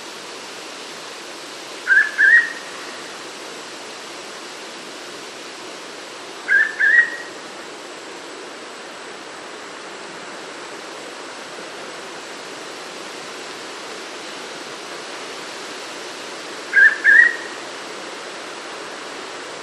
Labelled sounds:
Hooded Pitta (Pitta sordida)
- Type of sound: song